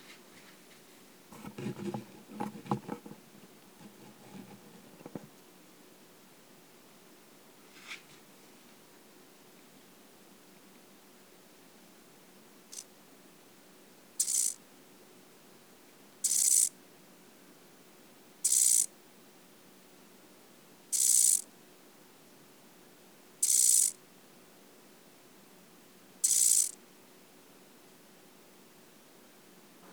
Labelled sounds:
Field Grasshopper (Chorthippus brunneus)
- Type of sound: calling song